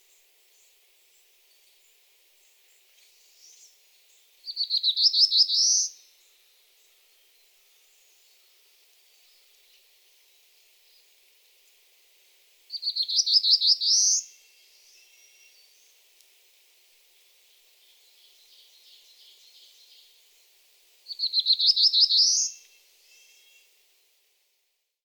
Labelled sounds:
Black-throated Blue Warbler (Setophaga caerulescens)
- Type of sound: song